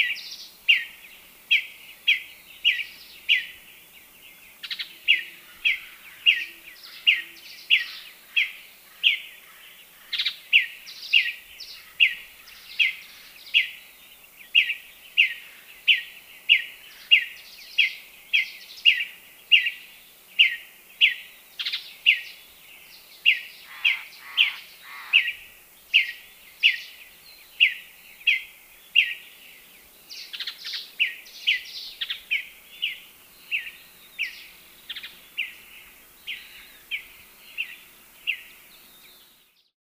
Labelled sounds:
Western Bluebird (Sialia mexicana)
- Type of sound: song